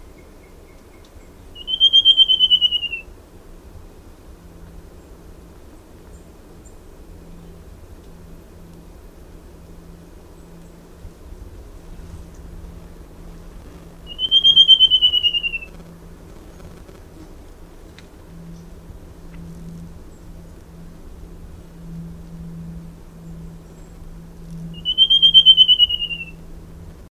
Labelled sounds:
Slaty-crowned Antpitta (Grallaricula nana)
- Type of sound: song